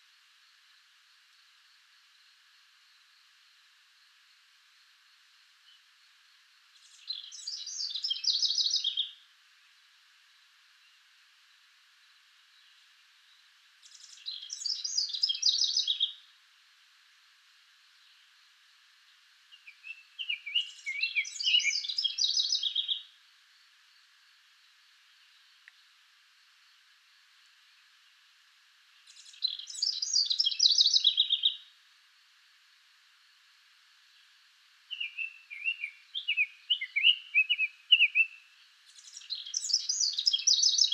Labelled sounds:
Summer Tanager (Piranga rubra)
- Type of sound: song